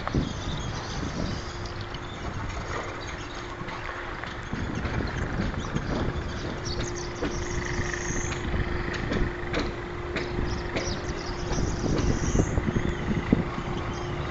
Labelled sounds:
Blue-and-white Swallow (Pygochelidon cyanoleuca)